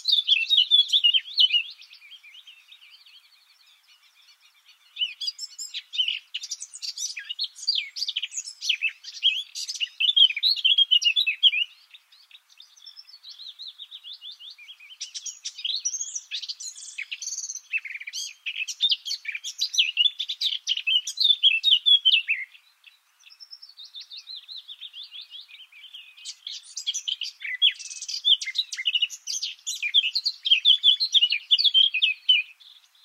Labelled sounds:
Eurasian Blackcap (Sylvia atricapilla)
- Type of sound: song